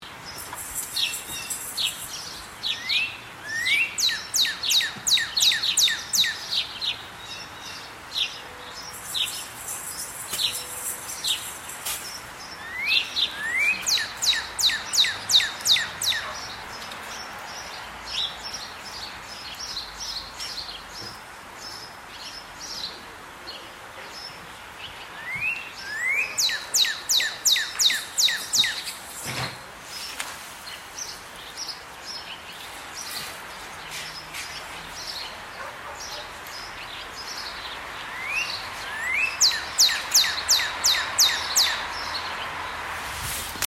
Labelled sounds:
Northern Cardinal (Cardinalis cardinalis)
- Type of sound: song
- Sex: male
- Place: St Clair Ave & Lexington Pkwy (near Saint Paul), Ramsey County, Minnesota, United States
- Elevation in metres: 280
- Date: 2019-03-24 12:00
- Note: Same individual as XC466147, recorded immediately after